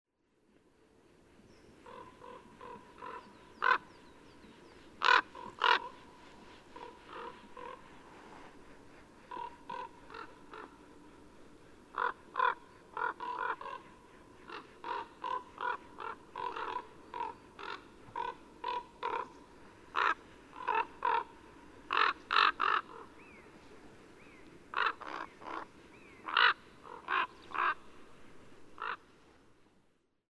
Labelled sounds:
Northern Raven (Corvus corax)
- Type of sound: call
- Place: Knyszyn Forest (near Cieliczanka), Podlaskie Voivodeship, Poland
- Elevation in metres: 150
- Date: 2016-03-10 06:00
- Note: habitat: temperate coniferous forest behaviour: group of birds flying